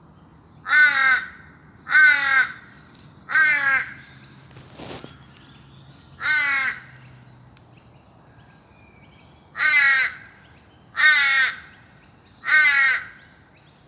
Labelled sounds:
Torresian Crow (Corvus orru)
- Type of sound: call